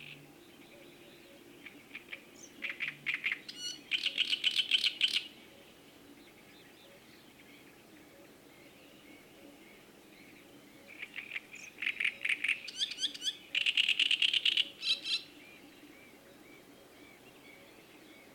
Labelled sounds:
Great Reed Warbler (Acrocephalus arundinaceus)
- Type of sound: song